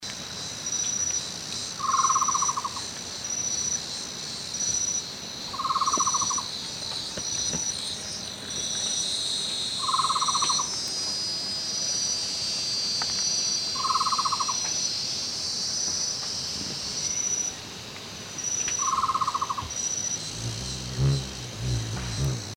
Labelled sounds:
Thrush-like Antpitta (Myrmothera campanisona)
- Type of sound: call
- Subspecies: signata
- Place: Pastaza: Churunalpi, 5 km N Canelos, Ecuador
- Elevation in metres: 600
- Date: 1996-09-13